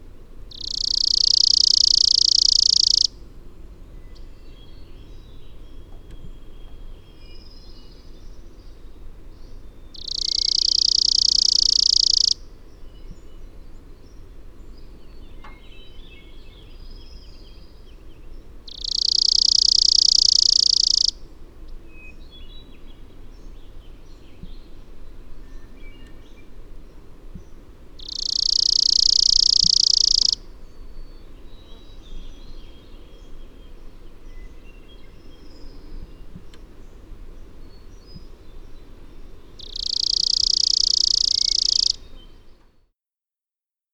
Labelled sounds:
Chipping Sparrow (Spizella passerina)
- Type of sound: song